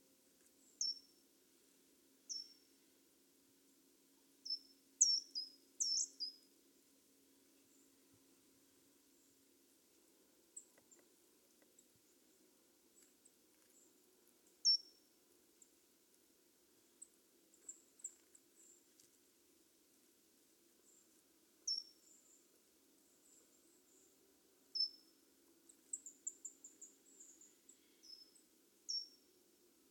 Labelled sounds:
Short-toed Treecreeper (Certhia brachydactyla)